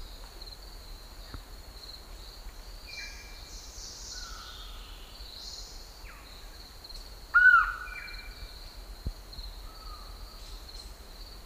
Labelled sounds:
Sao Tome Scops Owl (Otus hartlaubi)
- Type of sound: song